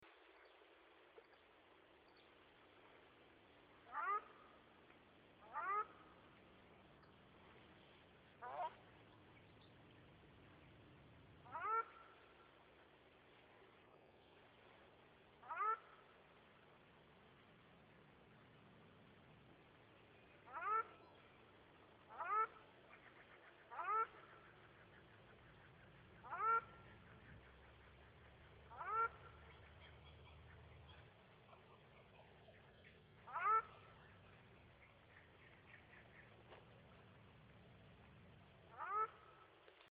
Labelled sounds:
Ruddy Shelduck (Tadorna ferruginea)
- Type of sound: call
- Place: Carambolim Lake, Goa, India
- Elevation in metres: 0
- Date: 0213-12-02 11:00
- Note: The bird was in the water filled in the paddy fields